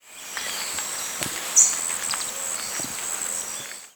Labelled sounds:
American Redstart (Setophaga ruticilla)
- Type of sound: call
- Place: Route de Guatemala (Kourou), French Guiana
- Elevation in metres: 10
- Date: 2020-02-21 17:30